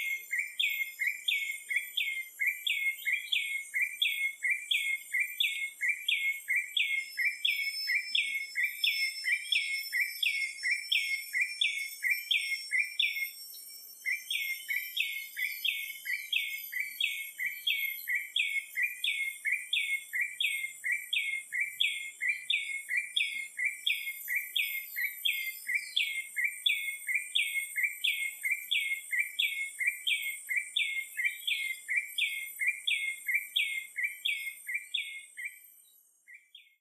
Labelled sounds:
Rufous-tailed Tailorbird (Orthotomus sericeus)